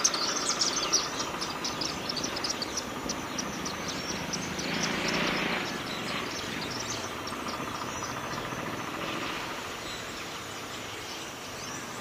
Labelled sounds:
Sick's Swift (Chaetura meridionalis)
- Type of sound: flight call